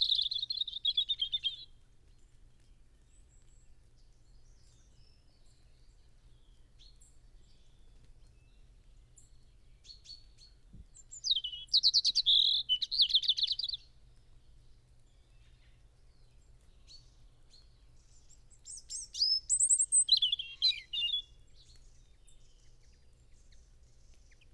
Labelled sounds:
European Robin (Erithacus rubecula)
- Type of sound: song